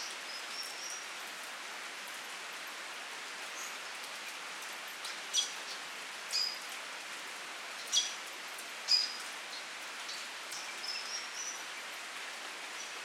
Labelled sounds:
Spotted Jewel-babbler (Ptilorrhoa leucosticta)
- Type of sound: song